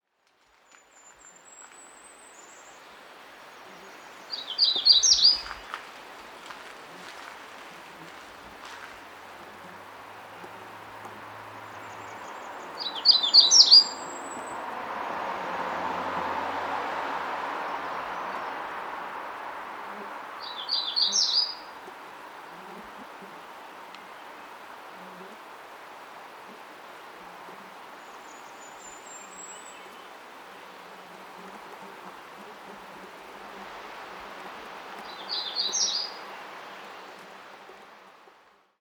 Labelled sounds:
Magnolia Warbler (Setophaga magnolia)
- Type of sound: song
- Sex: male
- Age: adult
- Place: Grafton Notch State Park, Oxford Co., Maine, United States
- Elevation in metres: 500
- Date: 2017-06-10 10:22
- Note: natural vocalization in hardwood forest